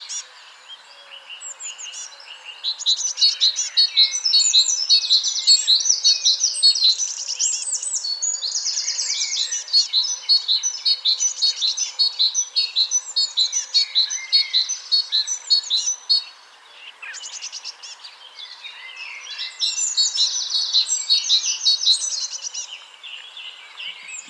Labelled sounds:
Great Tit (Parus major)
- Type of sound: song
- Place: Arzano, Finistère, Bretagne, France
- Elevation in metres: 60
- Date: 2017-04-19 07:14
- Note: Zoom H6 and Wildtronics parabole